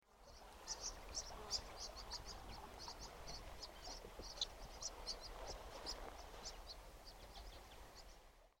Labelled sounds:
Pere David's Snowfinch (Pyrgilauda davidiana)
- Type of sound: call
- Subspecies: potanini
- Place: Buyant, Khovd, Mongolia
- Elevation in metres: 2000
- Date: 2022-09-01 16:00